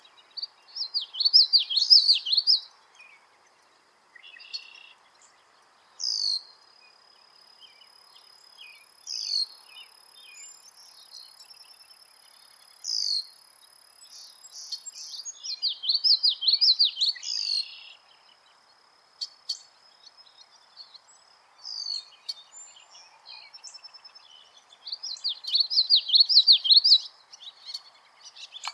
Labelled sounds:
Common Yellowthroat (Geothlypis trichas)
- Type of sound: song
- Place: Kentucky (near Richmond), Madison County, Kentucky, United States
- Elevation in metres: 300
- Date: 2017-06-15 20:00
- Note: Bird in dense forbs in grassy field